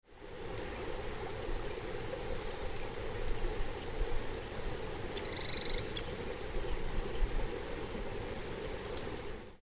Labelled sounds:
Grauer's Swamp Warbler (Bradypterus graueri)
- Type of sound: song
- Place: Nyungwe NP, Rwanda
- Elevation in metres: 2000
- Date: 2007-11-25 13:00